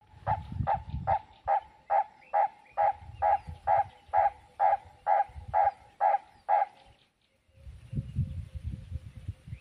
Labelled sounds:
Purple-crested Turaco (Gallirex porphyreolophus)
- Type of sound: song
- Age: adult
- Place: Lake Manyara National Park, Babati, Arusha, Tanzania
- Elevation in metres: 950
- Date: 2023-03-03 9:49
- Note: bird vocalising naturaly after playback